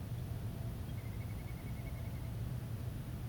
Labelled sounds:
Eurasian Whimbrel (Numenius phaeopus)
- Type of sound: flight call
- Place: Arnhem, Arnhem, Gelderland, Netherlands
- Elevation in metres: 10
- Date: 2015-10-28 03:32